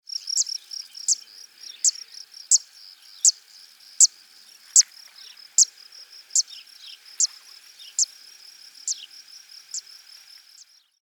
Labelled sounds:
Zitting Cisticola (Cisticola juncidis)
- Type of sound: song
- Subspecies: cisticola
- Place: PO de Arrocampo, Saucedilla, Extremadura, Spain
- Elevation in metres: 260
- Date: 2017-05-02 15:00